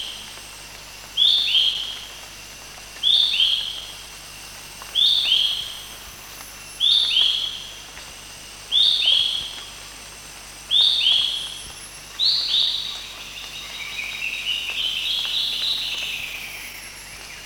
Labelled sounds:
Malaysian Hawk-Cuckoo (Hierococcyx fugax)
- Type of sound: song